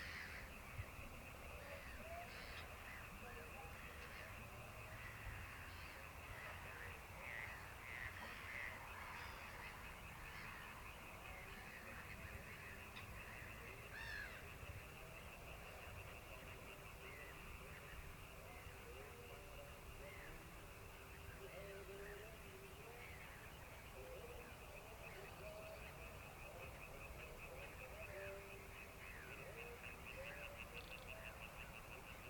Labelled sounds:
Baillon's Crake (Zapornia pusilla)
- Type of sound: song